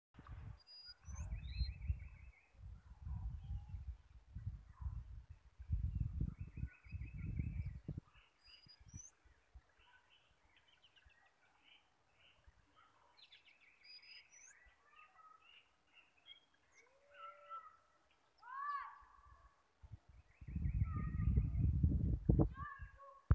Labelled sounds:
Southern Citril (Crithagra hyposticta)
- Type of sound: call
- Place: kwakilusu, oloitoktok, Kenya
- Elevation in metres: 1400
- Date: 2017-11-03 17:39
- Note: human voices in the background towards the end of the recording